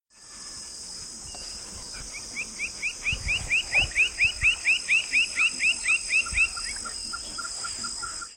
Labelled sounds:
Lineated Woodpecker (Dryocopus lineatus)
- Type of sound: song
- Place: Altamira Edo Barinas, Venezuela
- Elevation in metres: 750
- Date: 2009-08-15 10:30